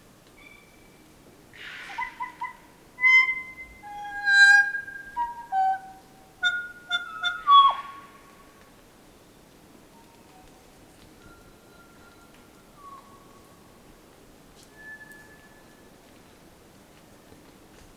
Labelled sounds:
North Island Kokako (Callaeas wilsoni)